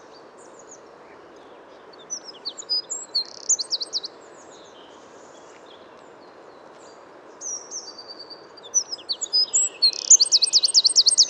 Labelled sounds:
Eurasian Wren (Troglodytes troglodytes)
- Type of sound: song